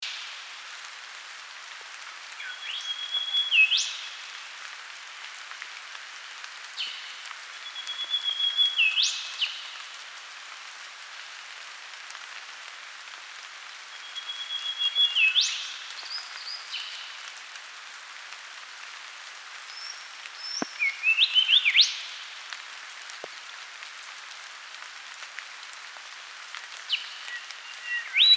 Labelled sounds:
Australian Golden Whistler (Pachycephala pectoralis)
- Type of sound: song
- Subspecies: youngi
- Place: Sherbrooke Forest, Belgrave, Victoria, Australia
- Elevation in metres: 380
- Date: 2015-10-12 07:55